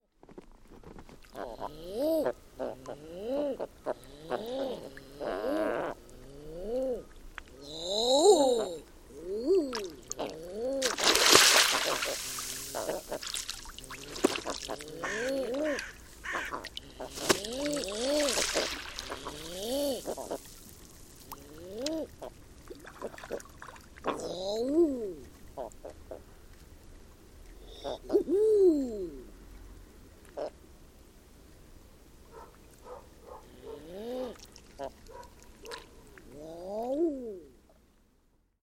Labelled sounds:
Common Eider (Somateria mollissima)
- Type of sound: song
- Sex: female, male
- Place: Inderøy, Nord-Trøndelag, Norway
- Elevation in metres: 0
- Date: 2017-03-23 10:30